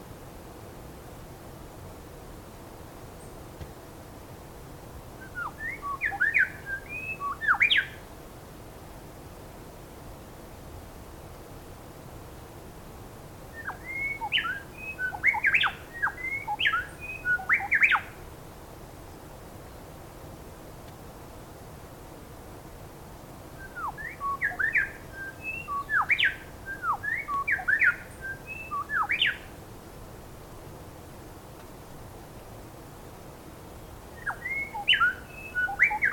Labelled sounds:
Whiskered Wren (Pheugopedius mystacalis)